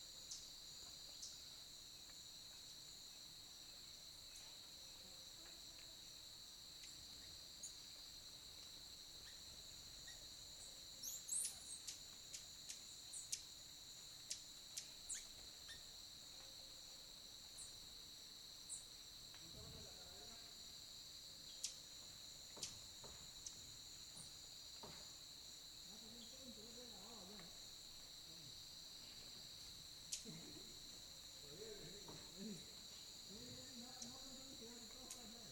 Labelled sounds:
Paradise Tanager (Tangara chilensis)